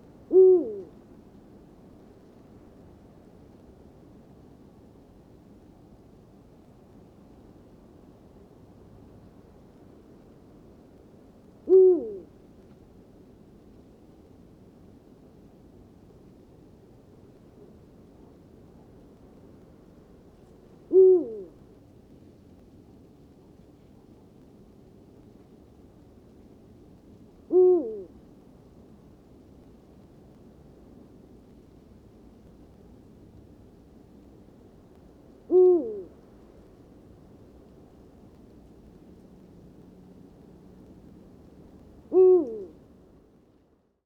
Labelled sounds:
Eurasian Eagle-Owl (Bubo bubo)
- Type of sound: song